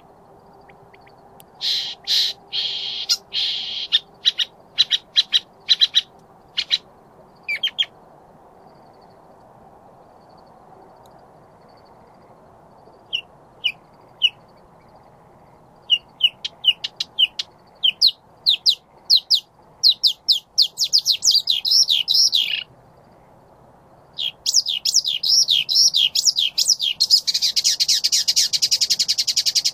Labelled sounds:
Marsh Warbler (Acrocephalus palustris)
- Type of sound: song